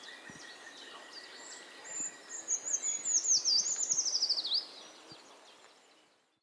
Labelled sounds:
Eurasian Treecreeper (Certhia familiaris)
- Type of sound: song
- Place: Radelfingen, Aarberg, Bern, Switzerland
- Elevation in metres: 480
- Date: 2021-04-02 10:30